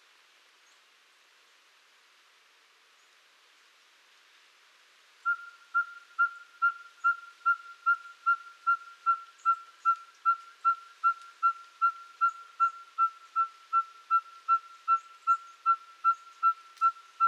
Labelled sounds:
Colima Pygmy Owl (Glaucidium palmarum)
- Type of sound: song